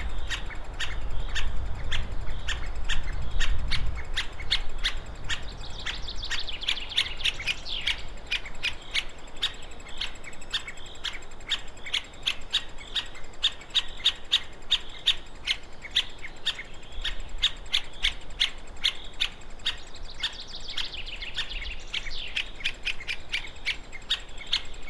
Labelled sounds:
Eurasian Three-toed Woodpecker (Picoides tridactylus)
- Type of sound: alarm call